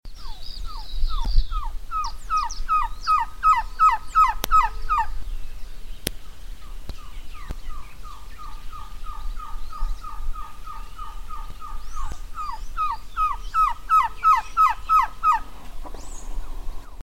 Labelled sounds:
Green-backed Trogon (Trogon viridis)
- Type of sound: song
- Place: Pedro Barros, Miracatu, São Paulo State, Brazil
- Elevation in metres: 110
- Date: 1999-09-15 09:00